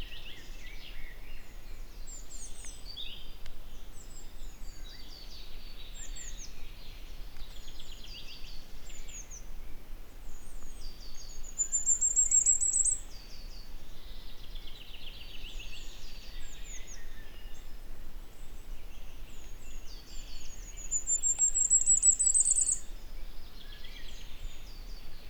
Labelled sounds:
Common Firecrest (Regulus ignicapilla)
- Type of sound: song